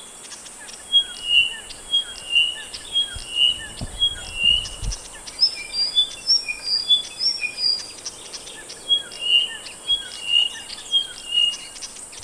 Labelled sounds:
Black-lored Cisticola (Cisticola nigriloris)
- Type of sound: birds